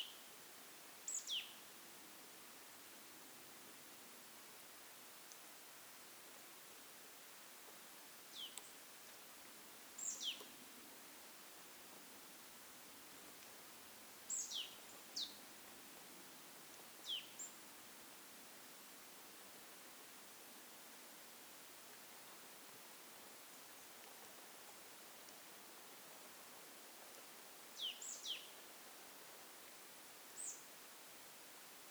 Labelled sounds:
Marsh Tit (Poecile palustris)
- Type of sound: call